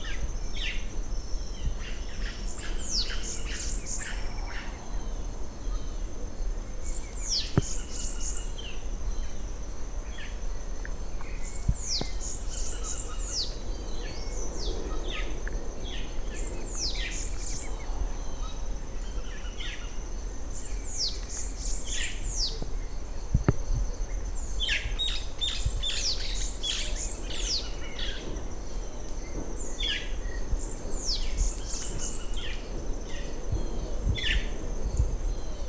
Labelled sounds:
Bananaquit (Coereba flaveola)
- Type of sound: song